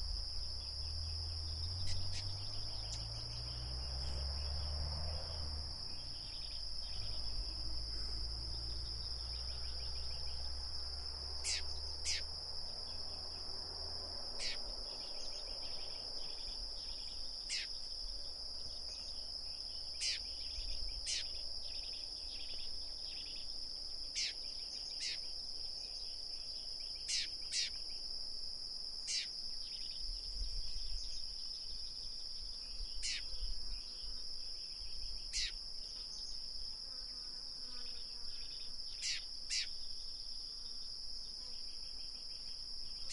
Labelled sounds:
Green Warbler-Finch (Certhidea olivacea)
- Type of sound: call